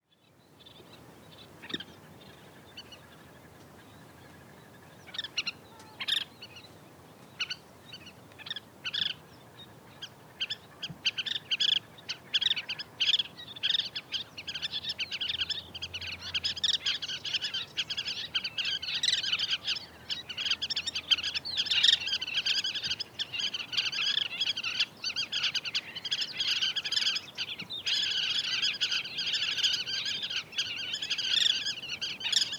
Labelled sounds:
Collared Pratincole (Glareola pratincola)
- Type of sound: flight call
- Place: Salgados do Fialho (ETAR de Faro), Faro District, Portugal
- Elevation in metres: 0
- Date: 2023-04-28 07:53